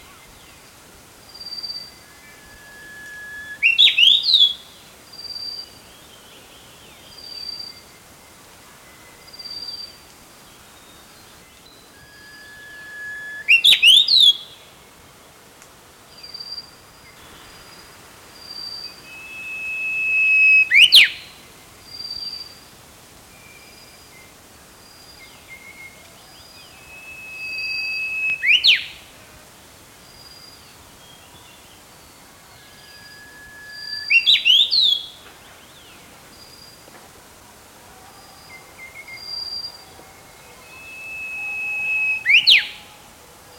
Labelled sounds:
Brown-flanked Bush Warbler (Horornis fortipes)
- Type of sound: song
- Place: Xitou Education Area, Lugu Township, Nantou County, Taiwan Province, Taiwan
- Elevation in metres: 1100
- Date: 1983-03-31 08:40